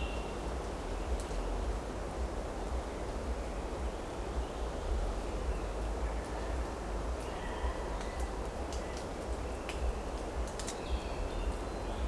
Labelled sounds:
Ural Owl (Strix uralensis)